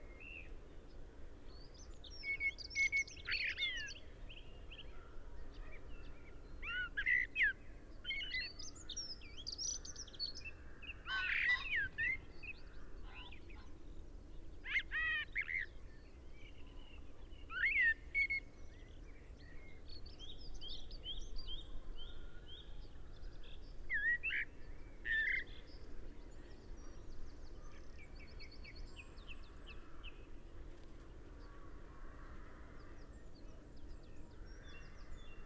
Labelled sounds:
Common Blackbird (Turdus merula)
- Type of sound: song